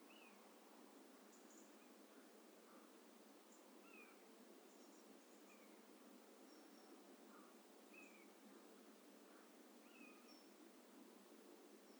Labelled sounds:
Eurasian Jay (Garrulus glandarius)
- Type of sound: call